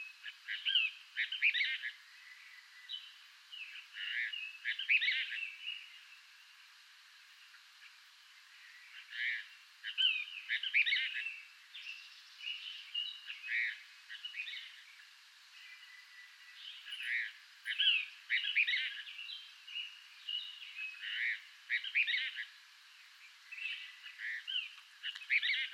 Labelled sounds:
Cassin's Kingbird (Tyrannus vociferans)
- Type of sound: dawn song